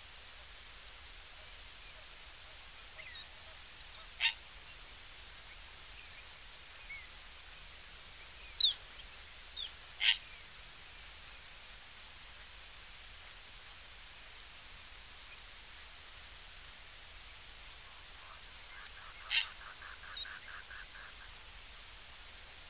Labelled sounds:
Purple Heron (Ardea purpurea)
- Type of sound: call
- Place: salinas de bonanza, sanlúcar de barrameda, cádiz, andalucía, Spain
- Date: 2016-08-07